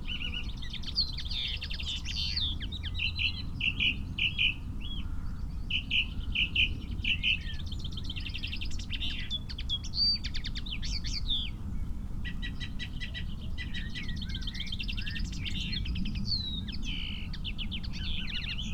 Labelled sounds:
Song Thrush (Turdus philomelos)
- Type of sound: song